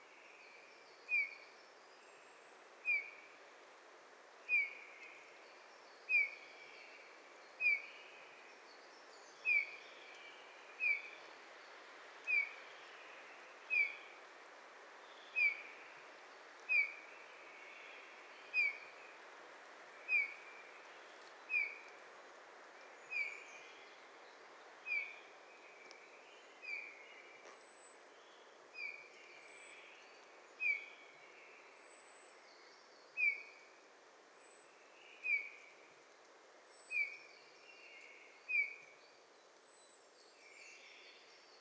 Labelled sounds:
Eurasian Bullfinch (Pyrrhula pyrrhula)